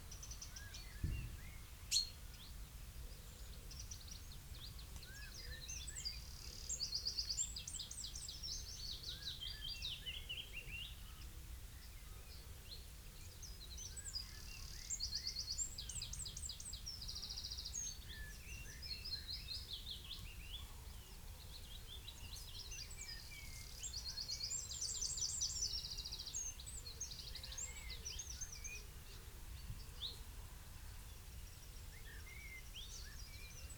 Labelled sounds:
Willow Warbler (Phylloscopus trochilus)